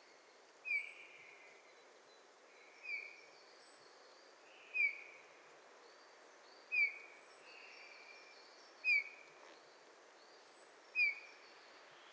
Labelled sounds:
Eurasian Bullfinch (Pyrrhula pyrrhula)